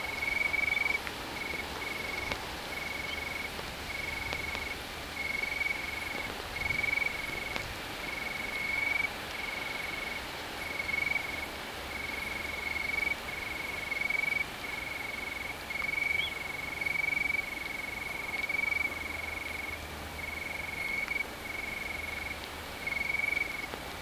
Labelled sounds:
Little Ringed Plover (Charadrius dubius)
- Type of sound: call, nocturnal flight call, short calls
- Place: Davron, Yvelines, Île-de-France, France
- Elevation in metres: 110
- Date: 2021-08-25 03:00